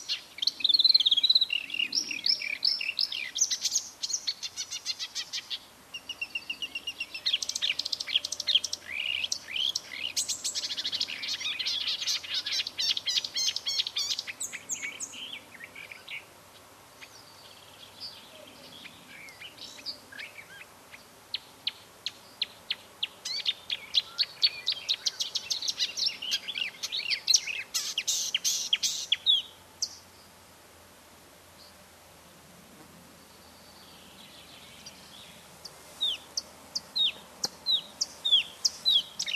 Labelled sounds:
Marsh Warbler (Acrocephalus palustris)
- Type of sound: song